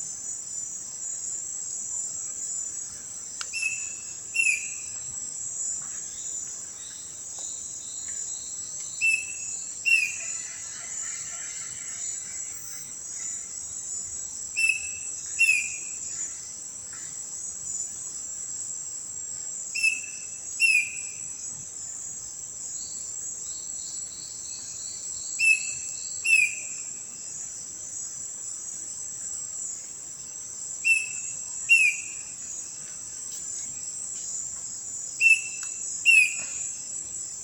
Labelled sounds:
Chestnut-backed Antbird (Poliocrania exsul)
- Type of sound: song